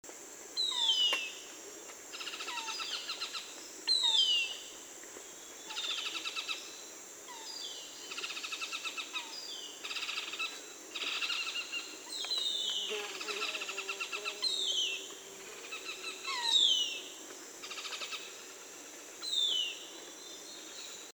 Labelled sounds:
White-browed Hawk (Leucopternis kuhli)
- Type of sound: flight call
- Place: Pousada Thaimaçu. Rio Cururu, Brazil
- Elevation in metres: 180
- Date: 2003-04-13 7:20
- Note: Terra firme forest. Two birds in flight over forest